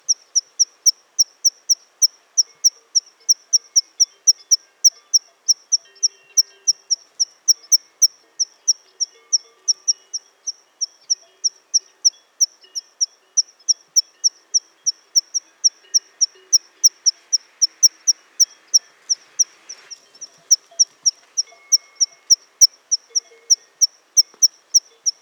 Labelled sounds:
Water Pipit (Anthus spinoletta)
- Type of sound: alarm call
- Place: Le Reposoir, Haute-Savoie, Auvergne-Rhône-Alpes, France
- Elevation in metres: 1800
- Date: 2020-06-06 17:00